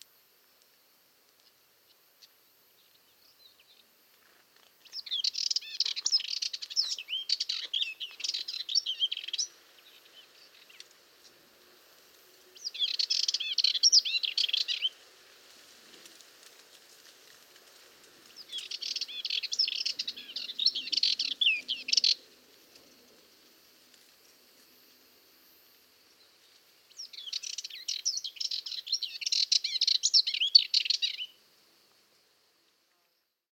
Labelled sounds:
Sardinian Warbler (Curruca melanocephala)
- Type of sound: song